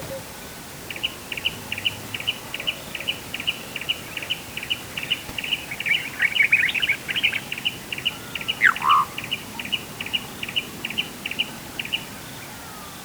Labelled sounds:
Yellow-breasted Apalis (Apalis flavida)
- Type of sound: call
- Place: Acacia Camp, Ololaimutiek Village, Kenya
- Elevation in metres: 1900
- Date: 2023-06-10 08:30